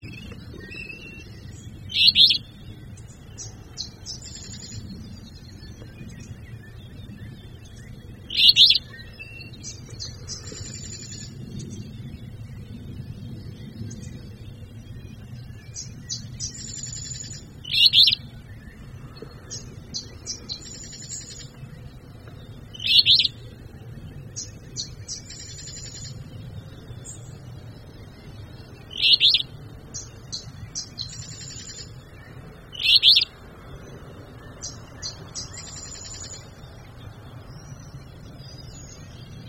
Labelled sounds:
Alder Flycatcher (Empidonax alnorum)
- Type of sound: song
- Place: Hardin, MO, United States
- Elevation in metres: 250
- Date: 2006-05-27 07:00
- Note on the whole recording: singing spring migrant